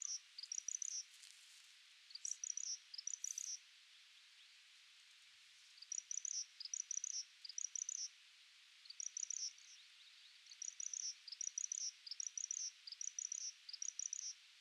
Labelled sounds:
Spotted Bush Warbler (Locustella thoracica)
- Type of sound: song
- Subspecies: thoracica
- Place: Xuebaoding National Nature Reserve, China
- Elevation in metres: 3300
- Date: 2021-05-23 07:20